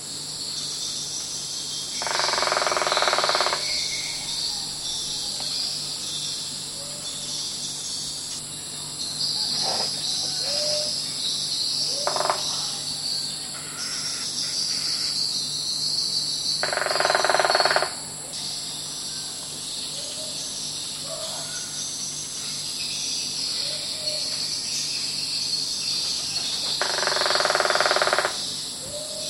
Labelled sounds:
Buff-necked Woodpecker (Meiglyptes tukki)
- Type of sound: drumming
- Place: Sepilok Forest Edge Resort, Sepilok, Sabah, Borneo, Malaysia
- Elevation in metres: 20
- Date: 2013-08-18 13:00